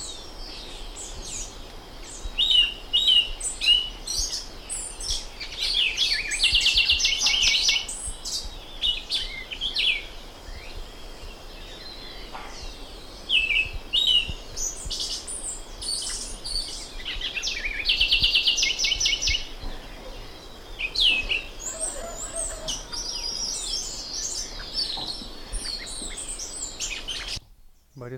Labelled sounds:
House Wren (Troglodytes aedon)